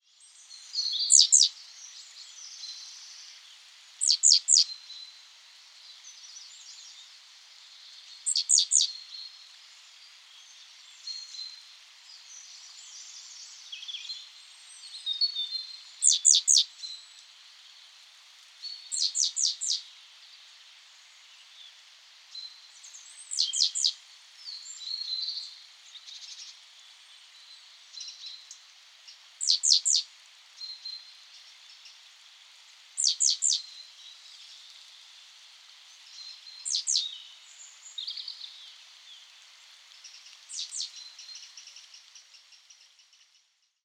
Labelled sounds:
Great Tit (Parus major)
- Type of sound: call
- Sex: male
- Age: adult
- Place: Sisalde, Ames, A Coruña, Galicia, Spain
- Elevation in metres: 30
- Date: 2024-03-15 18:00